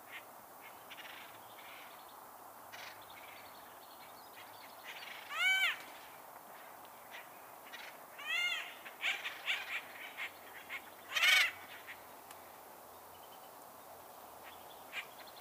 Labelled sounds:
Acorn Woodpecker (Melanerpes formicivorus)